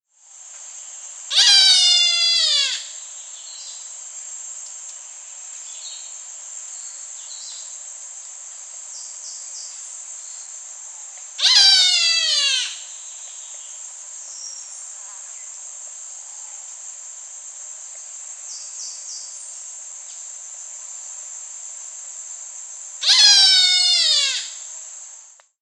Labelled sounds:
Slender-billed Kite (Helicolestes hamatus)
- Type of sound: call
- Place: Caño Colorado, Monagas, Venezuela
- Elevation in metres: 0
- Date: 1994-06-19
- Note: ID certainty 100%. (Archiv. tape 10 side B track 13 seq. A)